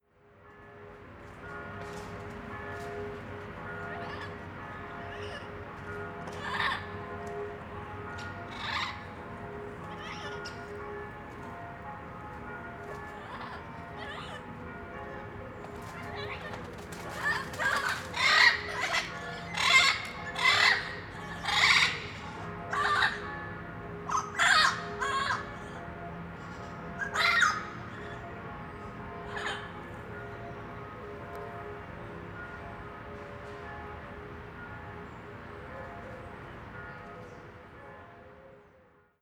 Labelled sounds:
Yellow-headed Amazon (Amazona oratrix)
- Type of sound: call
- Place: Stuttgart, Unterer Schlossgarten, Baden-Württemberg, Germany
- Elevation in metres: 220
- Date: 2018-07-15 09:35
- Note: Recording starts with family calls while Penelope & Beppo inspect a potential new nesting hole. Calling gets intense when they chase off a Stock Dove (Columba oenas). "Swabian" Yellow-headed Amazon (Amazona oratrix) in Stuttgart / Germany